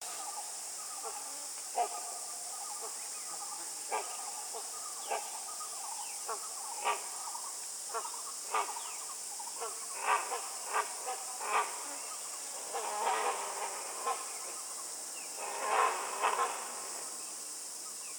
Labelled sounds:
Great Hornbill (Buceros bicornis)
- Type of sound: song
- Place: Khao Yai NP, Thailand
- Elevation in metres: 750
- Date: 2023-03-16 06:30